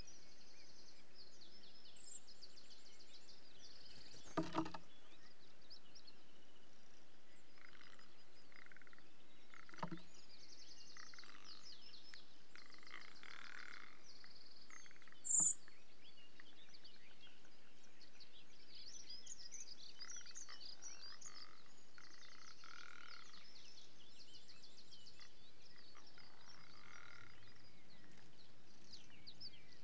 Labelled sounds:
Rock Ptarmigan (Lagopus muta)
- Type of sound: song